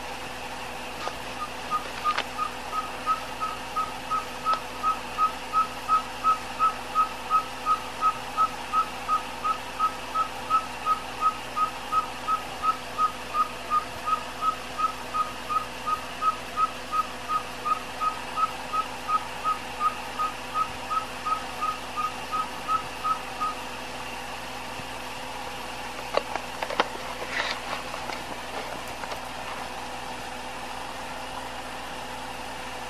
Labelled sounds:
Ferruginous Pygmy Owl (Glaucidium brasilianum)
- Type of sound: song
- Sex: male
- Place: Fazenda São José, Pinheiro Machado, Rio Grande do Sul, Brazil
- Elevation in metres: 280
- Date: 2007-07-30 06:30